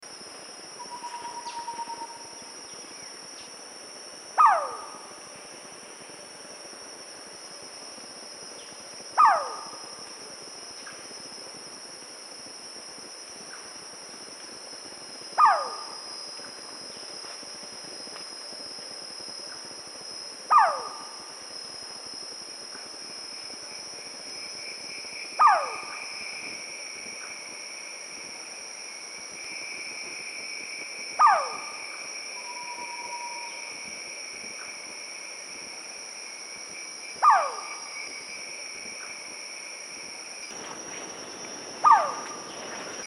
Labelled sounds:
Malayan Banded Pitta (Hydrornis irena)
- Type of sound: call
- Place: Way Kambas NP, Lampung, Sumatra, Indonesia
- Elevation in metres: 30
- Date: 2016-07-14 16:49